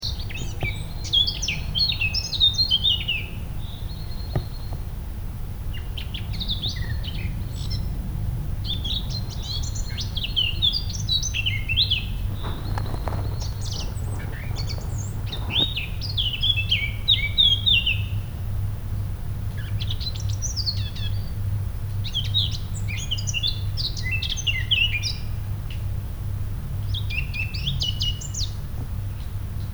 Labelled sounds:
Eurasian Blackcap (Sylvia atricapilla)
- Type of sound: song
- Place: Nago-torbole, Provincia di Trento, Trentino-Alto Adige, Italy
- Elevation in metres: 200
- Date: 2019-04-19 11:30